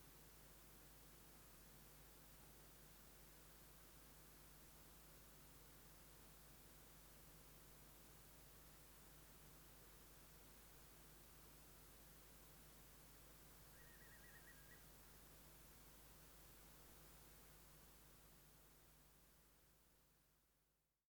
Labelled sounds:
Eurasian Whimbrel (Numenius phaeopus)
- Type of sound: nocturnal flight call